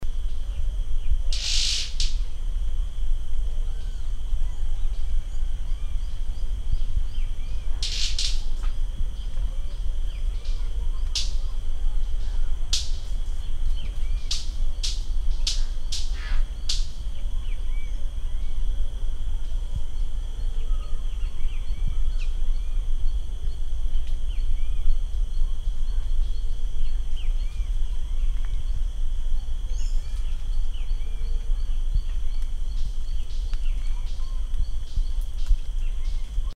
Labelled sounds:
White-bearded Manakin (Manacus manacus)
- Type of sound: call
- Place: Belo Oriente, Belo Oriente, Minas Gerais, Brazil
- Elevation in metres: 260
- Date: 2015-07-25 15:00